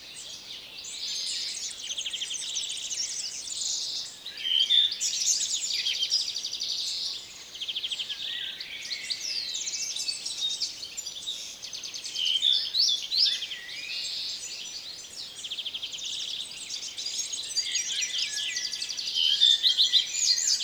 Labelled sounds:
Common Redstart (Phoenicurus phoenicurus)
- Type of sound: song